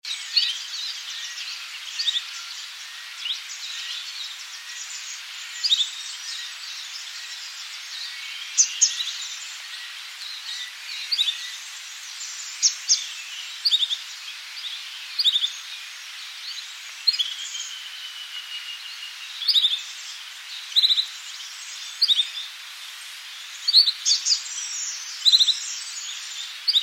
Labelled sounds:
Cape Canary (Serinus canicollis)
- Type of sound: call
- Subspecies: canicollis
- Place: Kirstenbosch, Cape Town, South Africa
- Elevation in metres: 150
- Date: 2010-07-18 9:27
- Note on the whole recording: Cape canary call is the soft trill